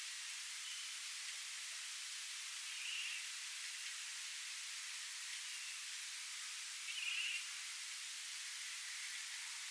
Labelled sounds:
Water Rail (Rallus aquaticus)
- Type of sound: nocturnal flight call
- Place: Bremerhaven, Bremen, Germany
- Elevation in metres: 10
- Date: 2020-06-14 23:00